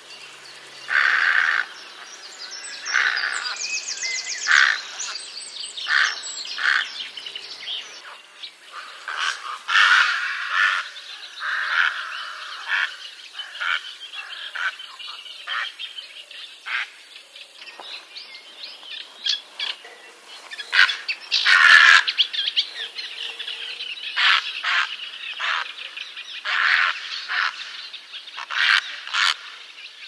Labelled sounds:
Purple Heron (Ardea purpurea)
- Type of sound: call
- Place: Petit-Noir, Jura, Franche-Comté, France
- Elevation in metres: 180
- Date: 2012-06-29 06:30